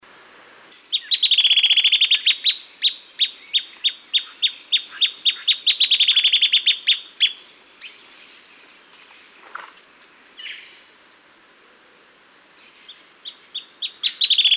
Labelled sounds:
Lesser Woodcreeper (Xiphorhynchus fuscus)
- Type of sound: song
- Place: Parque do Zizo, Sao Paulo state, Brazil
- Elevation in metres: 700
- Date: 2006-11-07 17:38
- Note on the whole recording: montane forest - valley bottom with stream